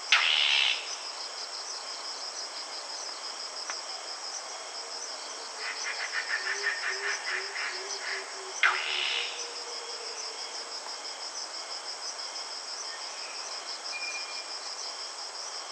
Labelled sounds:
Purple-winged Roller (Coracias temminckii)
- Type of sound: call